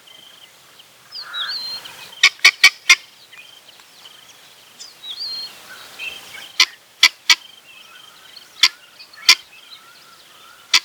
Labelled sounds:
Helmeted Guineafowl (Numida meleagris)
- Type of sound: call